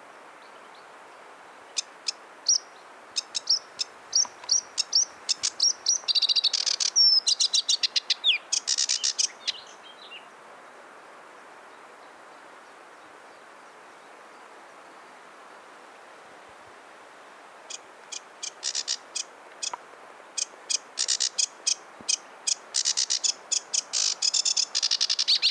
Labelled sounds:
Sedge Warbler (Acrocephalus schoenobaenus)
- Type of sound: song